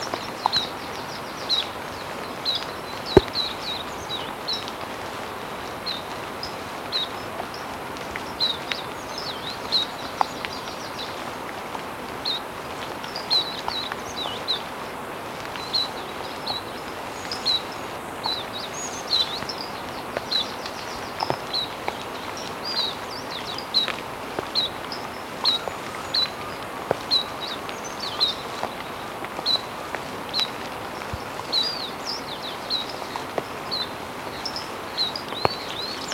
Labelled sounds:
Orange-banded Flycatcher (Nephelomyias lintoni)
- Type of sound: dawn song